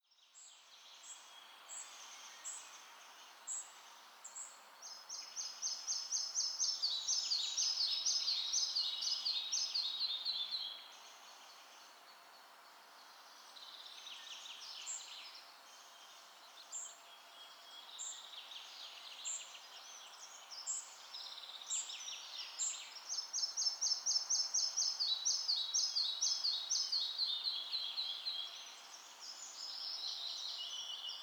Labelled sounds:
Red-breasted Flycatcher (Ficedula parva)
- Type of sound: song
- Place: Karlstad, Karlstad, Värmlands län, Sweden
- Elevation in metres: 60
- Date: 2020-06-09 05:30